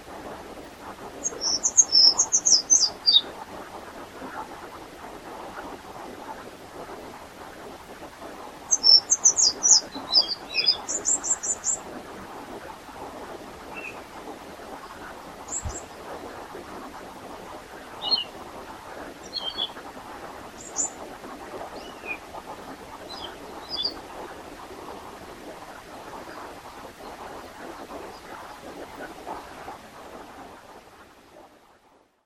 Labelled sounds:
Semicollared Flycatcher (Ficedula semitorquata)